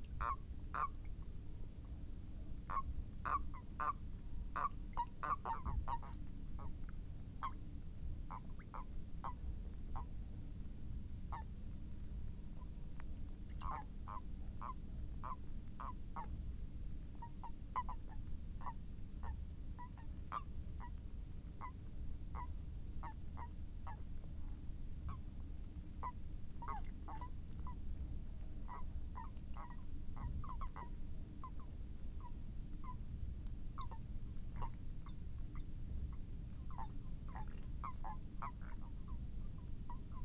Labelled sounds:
Common Toad (Bufo bufo)
- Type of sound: advertisement call